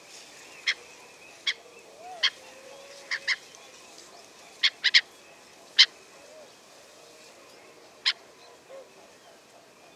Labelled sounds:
Black-headed Gull (Chroicocephalus ridibundus)
- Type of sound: call, flight call, short calls
- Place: Arrondissement de Bar-sur-Aube (near Radonvilliers), Aube, Grand Est, France
- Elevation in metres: 140
- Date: 2022-01-01 08:00